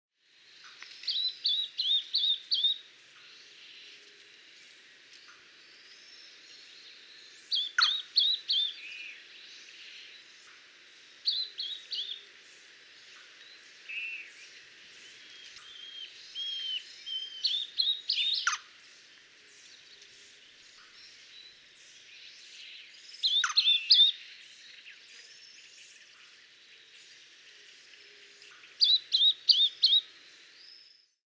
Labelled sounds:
Masked Gnatcatcher (Polioptila dumicola)
- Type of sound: song
- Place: Taco Pozo, Chaco, Argentina
- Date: 2013-10-22 08:00